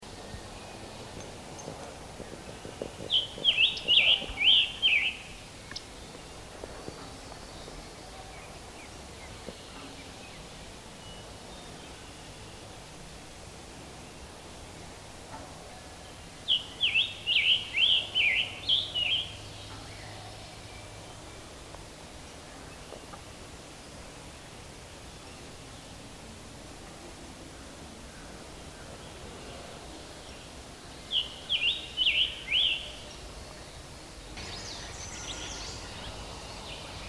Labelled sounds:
Scarlet Tanager (Piranga olivacea)
- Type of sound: song
- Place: Watts Flats WMA, Town of Harmony (near Ashville), Chautauqua County, New York, United States
- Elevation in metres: 440
- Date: 2016-05-20 08:00
- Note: 3db boost and intervals shortened